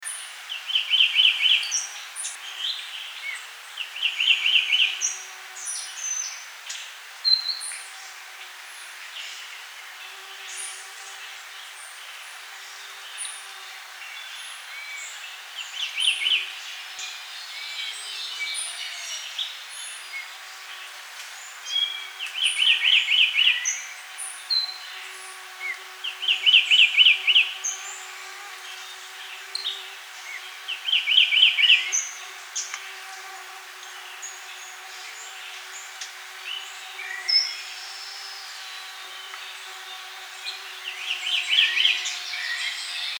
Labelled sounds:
Golden Vireo (Vireo hypochryseus)
- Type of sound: song
- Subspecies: hypochryseus
- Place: Sierra de Miahuatlán--La Soledad, Oaxaca, Mexico
- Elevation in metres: 1050
- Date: 2015-03-26 09:07
- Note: Probably same bird as XC274805